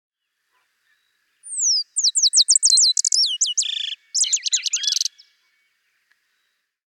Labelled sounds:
Shiny Cowbird (Molothrus bonariensis)
- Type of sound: song
- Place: Lake south of Santa Laura pass, Salta, Argentina
- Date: 2013-10-15 17:00